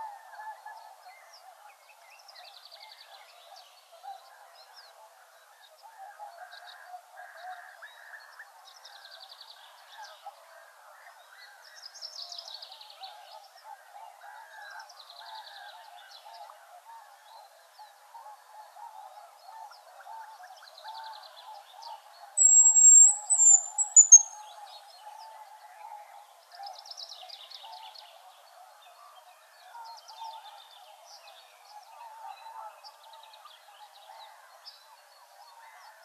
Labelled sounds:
Hazel Grouse (Tetrastes bonasia)
- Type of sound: song